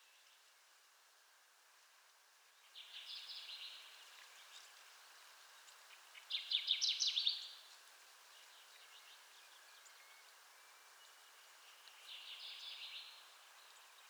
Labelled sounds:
Kirtland's Warbler (Setophaga kirtlandii)
- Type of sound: song